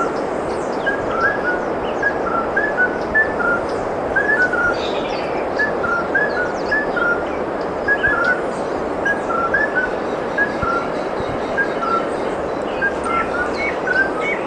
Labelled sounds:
Chestnut-headed Crake (Rufirallus castaneiceps)
- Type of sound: duet